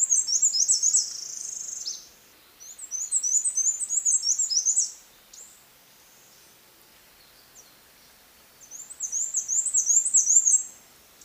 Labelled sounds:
Black-and-white Warbler (Mniotilta varia)
- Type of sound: song